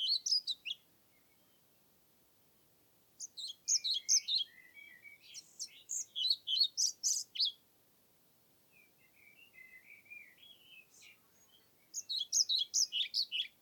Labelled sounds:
European Pied Flycatcher (Ficedula hypoleuca)
- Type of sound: song